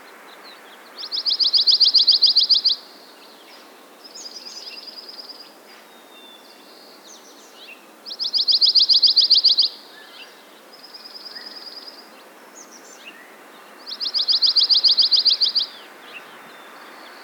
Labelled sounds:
Dark-eyed Junco (Junco hyemalis)
- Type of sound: song